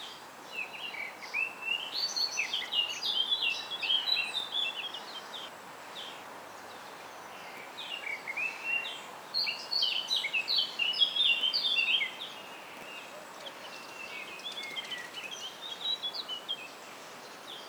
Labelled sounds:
Eurasian Blackcap (Sylvia atricapilla)
- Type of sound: song